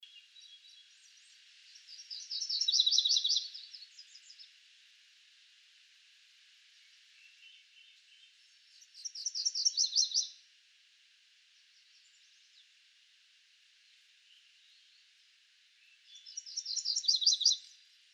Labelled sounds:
MacGillivray's Warbler (Geothlypis tolmiei)
- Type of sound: song
- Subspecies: monticola
- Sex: male
- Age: adult
- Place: Thomas Canyon Campground, Elko County, Nevada, United States
- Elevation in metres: 2200
- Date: 2018-06-11 20:16
- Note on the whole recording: more vesper song of this individual, with two recordings earlier this evening and others this morning and yesterday [and the morning of the 12th]; interval shortened at 1:22 and 1:25 (by ten minutes) as it kept moving around; and 1:38, by two minutes, again moving off, but still audible; and 2:22 by four minutes, the bird finally staying relatively still, 1-3 m up in riparian, now 20:32 hours